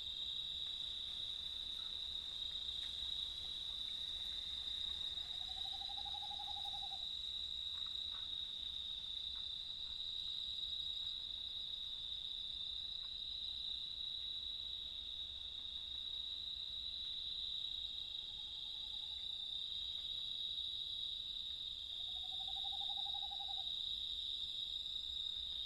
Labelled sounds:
'Santa Marta' Screech-Owl (Megascops sp)
- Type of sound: song